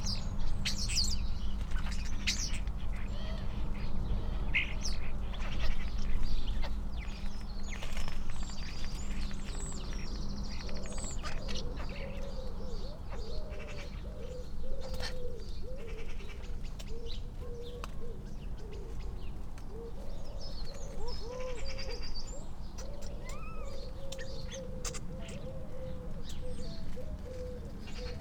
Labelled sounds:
Common Starling (Sturnus vulgaris)